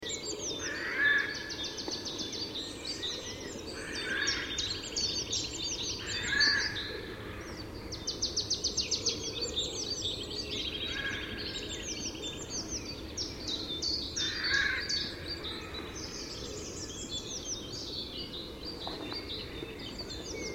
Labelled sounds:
Eurasian Jay (Garrulus glandarius)
- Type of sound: call
- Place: Pizay, Ain, Auvergne-Rhône-Alpes, France
- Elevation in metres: 280
- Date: 2018-04-08 08:30